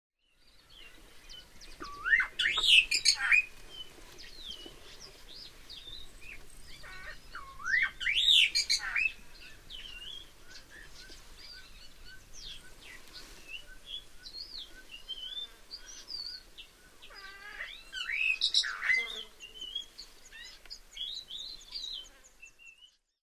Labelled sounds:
Rüppell's Starling (Lamprotornis purpuroptera)
- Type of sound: call
- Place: Queen Elizabeth National Park, Uganda
- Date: 2022-06-22 16:00